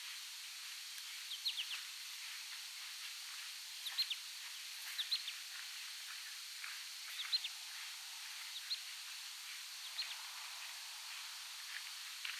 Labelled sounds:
American Goldfinch (Spinus tristis)
- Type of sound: flight call
- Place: Nepesta Road marsh, Fowler, Pueblo County, Colorado, United States
- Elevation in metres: 1300
- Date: 2017-08-20 07:00